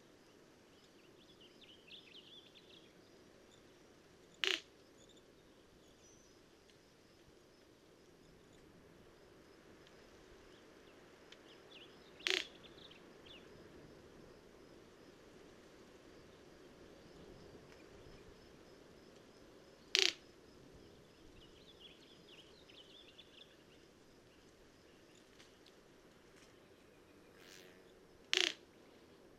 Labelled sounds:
Greater Roadrunner (Geococcyx californianus)
- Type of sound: bill rattle